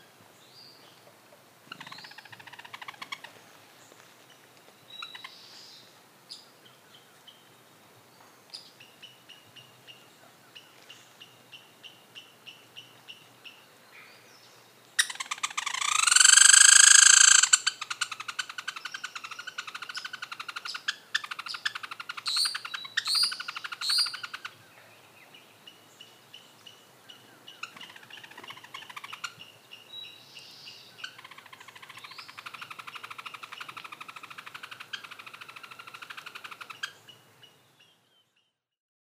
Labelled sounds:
Sepia-capped Flycatcher (Leptopogon amaurocephalus)